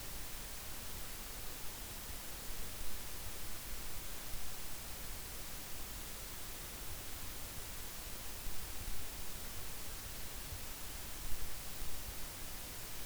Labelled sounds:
Odontura stenoxypha
- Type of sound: calling song, female song
- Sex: female, male
- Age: adult
- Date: 2010-04-27 23:00
- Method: studio recording
- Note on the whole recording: original filename: ODAR1030.wav, original species name: Odontura arcuata, Weibchen in 10x10x10 Plastikkäfig, Männchen in großem Drosophila-Röhrchen mit UHER-Mikro